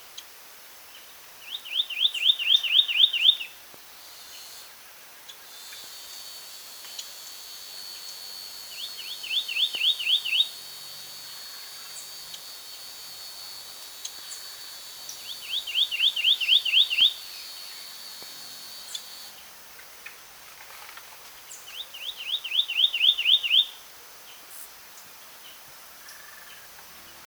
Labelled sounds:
Lemon-chested Greenlet (Hylophilus thoracicus)